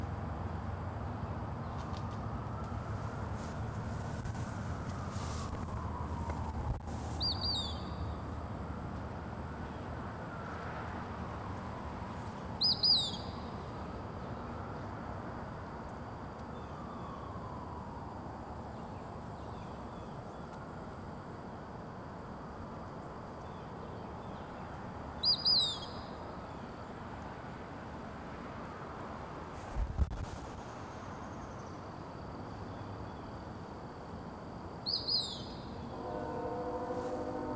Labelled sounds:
Mississippi Kite (Ictinia mississippiensis)
- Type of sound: call
- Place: 9 (near Bossier City), Bossier Parish, Louisiana, United States
- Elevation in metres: 50
- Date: 2015-09-13 08:23
- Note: Adult. Lingering migrant. The date is getting late in the season for the species here. Fifth of 8 recordings made. Bird calling in agitation to a juv Red-tailed hawk perched near the top of a dead sycamore. In this recording, the kite left it's concealed perch in the top of a tall, bushy pecan and made six passes at the hawk in side-to-side swinging fashion, nearly touching it each time. The hawk appeared unfazed by this first encounter. The kite returned to the top of the pecan and resumed calling. Urban. Natural. No playback